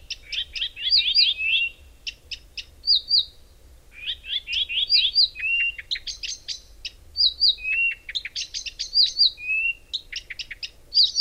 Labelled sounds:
Blyth's Reed Warbler (Acrocephalus dumetorum)